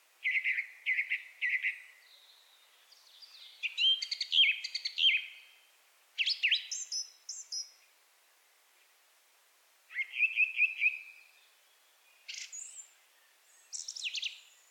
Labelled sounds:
Song Thrush (Turdus philomelos)
- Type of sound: song